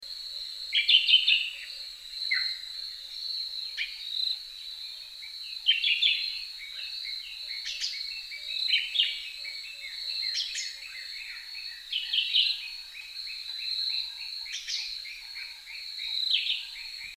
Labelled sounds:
Yellow-throated Bush Sparrow (Gymnoris superciliaris)
- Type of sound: song
- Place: Kasanka National Park, Zambia
- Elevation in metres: 1200
- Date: 2020-03-05